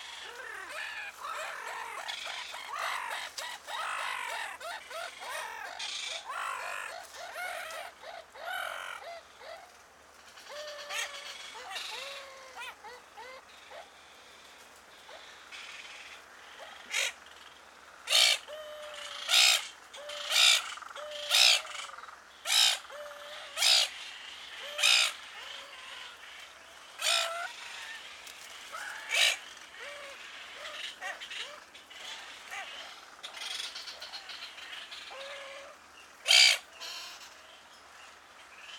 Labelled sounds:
Silver Gull (Chroicocephalus novaehollandiae)
- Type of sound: call